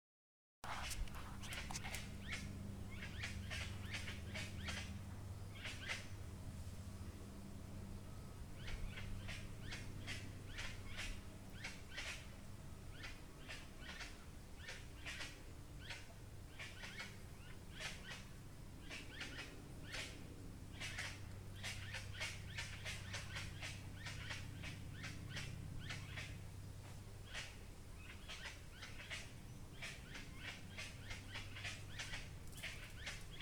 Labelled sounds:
Colombian Chachalaca (Ortalis columbiana)
- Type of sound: call
- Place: Sabaneta, Antioquia, Colombia
- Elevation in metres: 1700
- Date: 2013-10-21 16:36
- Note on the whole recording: Terrestrial birds, I heard about 4 of 5 of them